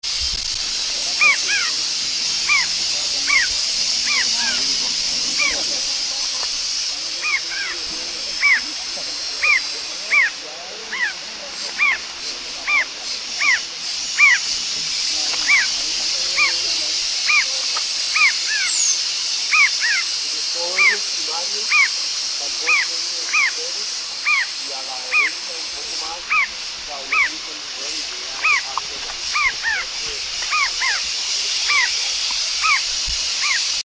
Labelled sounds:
Plain Antvireo (Dysithamnus mentalis)
- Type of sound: call
- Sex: female
- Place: Estación Biológica Las Cruces, San Vito de Coto Brus, Puntarenas, Costa Rica
- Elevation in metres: 1100
- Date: 2014-01-23 10:00